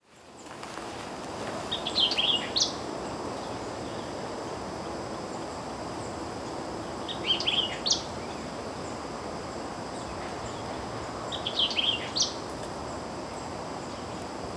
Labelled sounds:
White-eyed Vireo (Vireo griseus)
- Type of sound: song
- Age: adult
- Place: Santa Ana National Wildlife Refuge, Texas, United States
- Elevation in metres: 30
- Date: 2022-02-23 8:02
- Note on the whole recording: natural vocialization